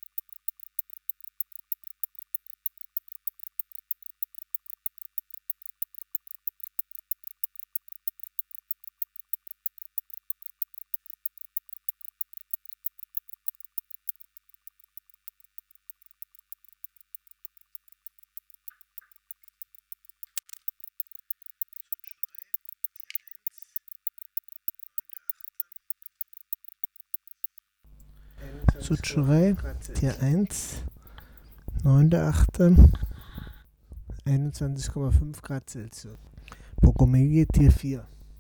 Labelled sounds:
Hvar Saw Bush-cricket (Barbitistes kaltenbachi)
- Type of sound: ? calling song